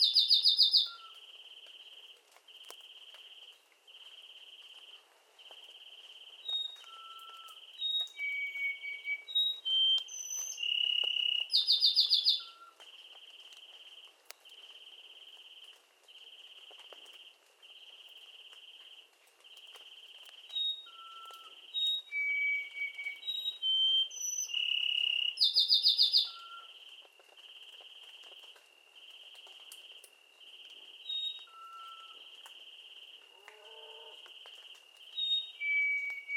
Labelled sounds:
Chestnut-breasted Wren (Cyphorhinus thoracicus)
- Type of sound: song